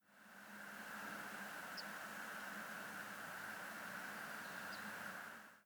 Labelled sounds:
Yellowhammer (Emberiza citrinella)
- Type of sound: nocturnal flight call
- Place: Tychy Hetmańska (near Tychy), Tychy, śląskie, Poland
- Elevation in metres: 260
- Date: 2019-11-19 05:40